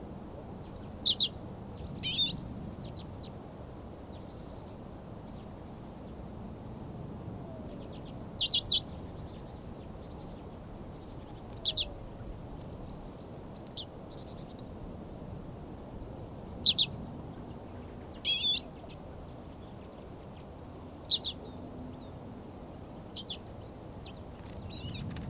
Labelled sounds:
Common Redpoll (Acanthis flammea)
- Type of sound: call